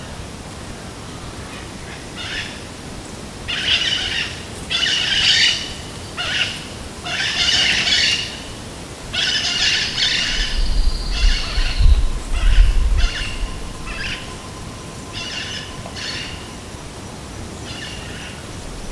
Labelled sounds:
White-eyed Parakeet (Psittacara leucophthalmus)
- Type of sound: flight call
- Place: Parque Provincial Cruce Caballero, Misiones, Argentina
- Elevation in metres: 650
- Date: 2019-03-24 10:00